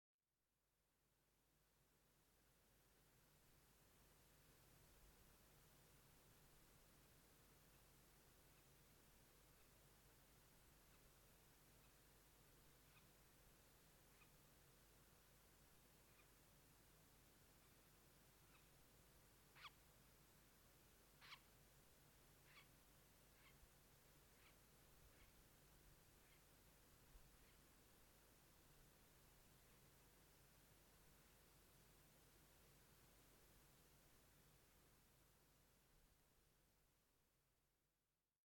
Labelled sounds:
Common Snipe (Gallinago gallinago)
- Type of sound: nocturnal flight call
- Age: adult
- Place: Rùm, Highland Council, Scotland, United Kingdom
- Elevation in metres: 10
- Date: 2023-02-27 00:24